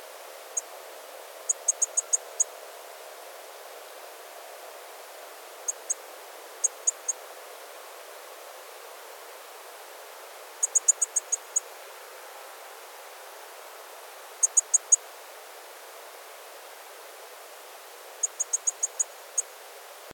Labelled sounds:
Plumbeous Sierra Finch (Geospizopsis unicolor)
- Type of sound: call